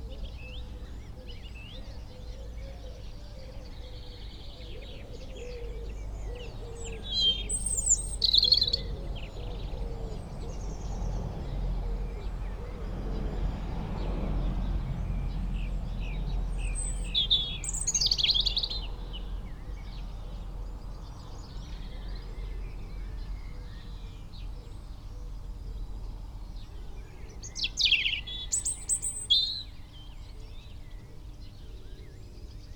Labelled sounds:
European Robin (Erithacus rubecula)
- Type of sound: song